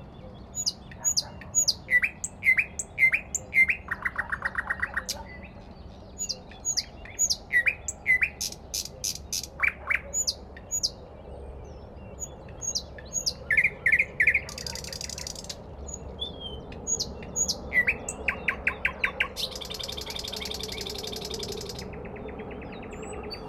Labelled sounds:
Thrush Nightingale (Luscinia luscinia)
- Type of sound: song